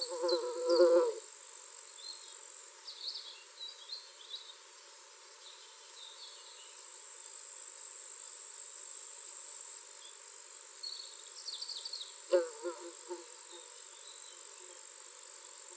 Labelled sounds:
European Robin (Erithacus rubecula)
- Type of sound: song